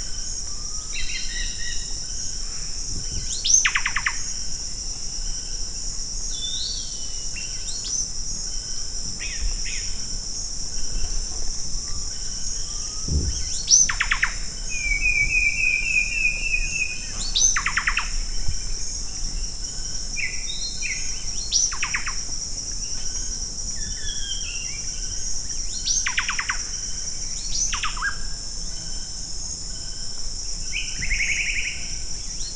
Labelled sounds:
Lawrence's Thrush (Turdus lawrencii)
- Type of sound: song
- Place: Peru Cocha Renin, CM2, PE, Peru
- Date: 2007-11-29 16:30